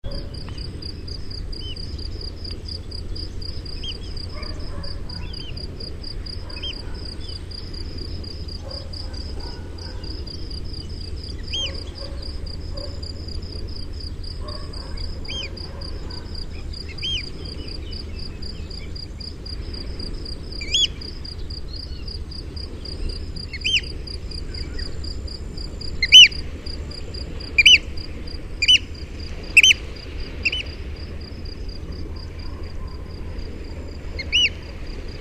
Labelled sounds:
Eurasian Oystercatcher (Haematopus ostralegus)
- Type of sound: flight call
- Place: Rossano (near Pantano Martucci), Provincia di Cosenza, Calabria, Italy
- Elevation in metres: 0
- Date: 2015-07-31 08:00